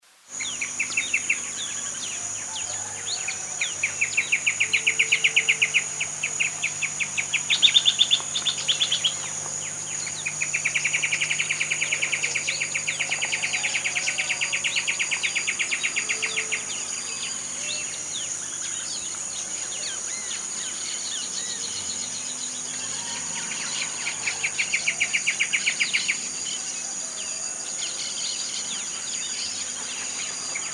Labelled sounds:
Band-tailed Hornero (Furnarius figulus)
- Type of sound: call, song
- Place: Careiro da Várzea, AM. Road from ferry, Brazil
- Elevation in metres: 20
- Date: 1998-12-23 05:45
- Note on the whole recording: beside road out of town